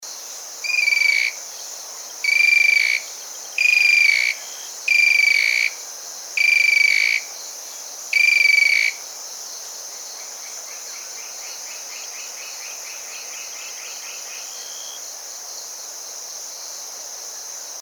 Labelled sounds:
White-bellied Pygmy Tyrant (Myiornis albiventris)
- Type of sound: song
- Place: Villa Rica area, Pasco, Peru
- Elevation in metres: 1390
- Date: 2008-05-05 13:44
- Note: Response to playback of XC20688. In canopy of leguminous tree in a shade coffee plantation